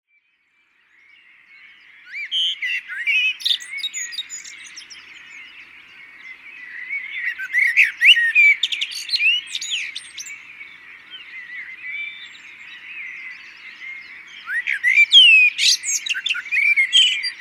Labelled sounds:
Common Blackbird (Turdus merula)
- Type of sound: song
- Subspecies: merula
- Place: Nordre Strandvej/Fortevej (Aarhus) (near Risskov), Aarhus Municipality, Central Denmark Region, Denmark
- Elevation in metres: 2
- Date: 2016-05-09 04:00
- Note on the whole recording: Active territorial song on a dense Blackbird chorus background before sunrise in an open urban area with many gardens